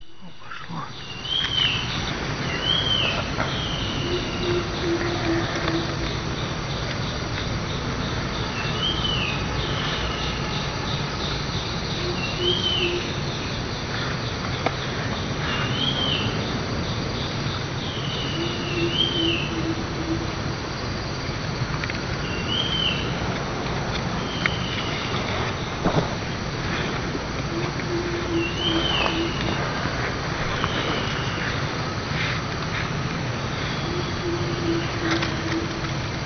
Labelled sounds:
Puff-throated Babbler (Pellorneum ruficeps)
- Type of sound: song
- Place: Lao Cai, Vietnam
- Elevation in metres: 160
- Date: 2009-04-09 06:00